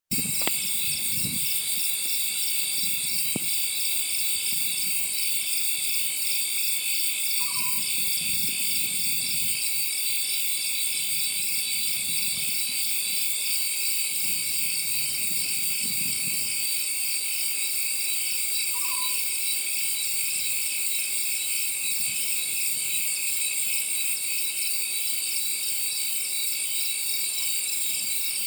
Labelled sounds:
African Scops Owl (Otus senegalensis)
- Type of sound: call
- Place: Foundiougne, Fatick, Senegal
- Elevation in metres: 10
- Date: 2016-10-23 20:58